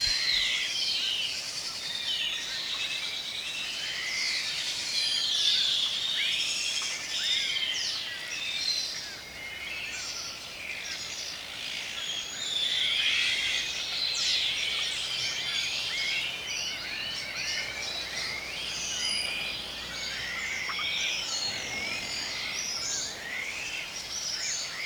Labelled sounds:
Iberian Magpie (Cyanopica cooki)
- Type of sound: call, song
- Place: Santa Maria, Tavira, Faro, Portugal
- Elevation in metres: 10
- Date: 2019-03-29 18:53
- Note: Gravador / Recorder - Zoom H1n - Microfones imbutidos - Built-in microphones Gravação feita em ribeiro ladeado por canaviais. / Recording made in a brook flanked by reeds